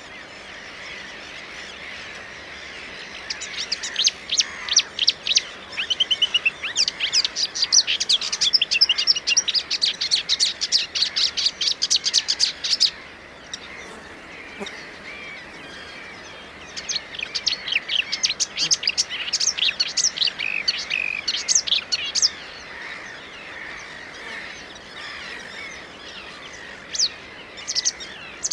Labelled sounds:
Marsh Warbler (Acrocephalus palustris)
- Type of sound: song